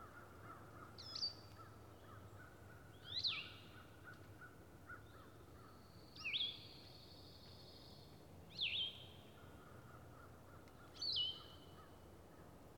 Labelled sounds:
Blue-headed Vireo (Vireo solitarius)
- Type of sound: song